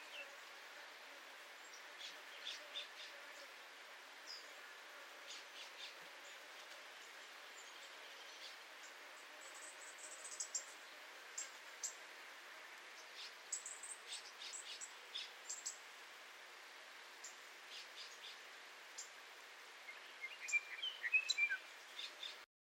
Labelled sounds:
Scott's Oriole (Icterus parisorum)
- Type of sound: subsong